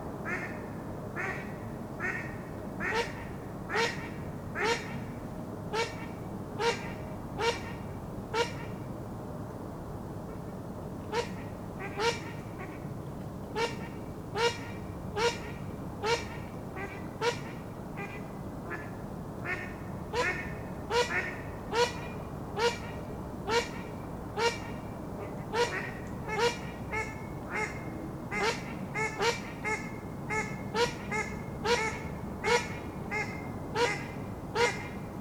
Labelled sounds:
Mallard (Anas platyrhynchos)
- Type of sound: autumn call